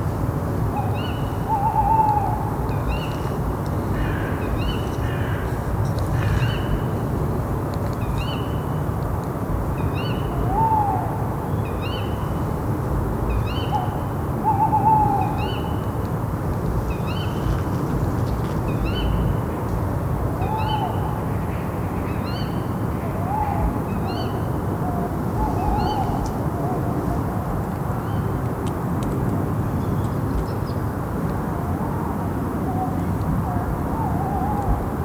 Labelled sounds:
Tawny Owl (Strix aluco)